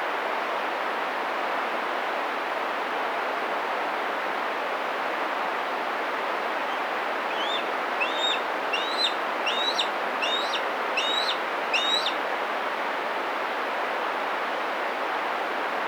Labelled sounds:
Harris's Hawk (Parabuteo unicinctus)